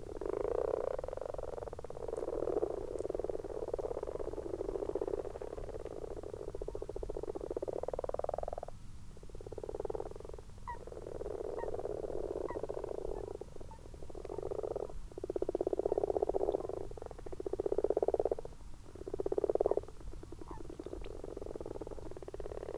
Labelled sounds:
Common Frog (Rana temporaria)
- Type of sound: advertisement call